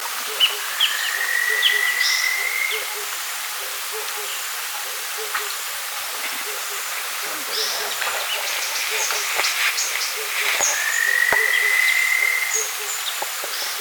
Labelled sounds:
Spotted Honeyguide (Indicator maculatus)
- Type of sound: call, song
- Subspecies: maculatus
- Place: Bouna, Savanes, Ivory Coast
- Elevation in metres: 200
- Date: 2018-01-26 07:30